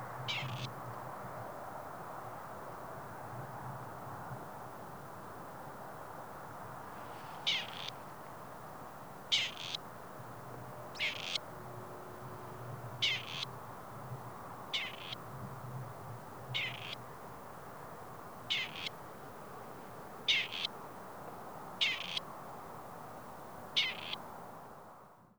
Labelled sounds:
Grey Partridge (Perdix perdix)
- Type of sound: song